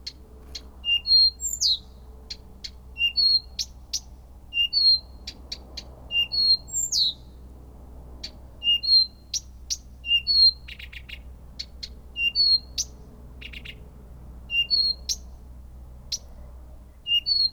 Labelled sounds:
Blyth's Reed Warbler (Acrocephalus dumetorum)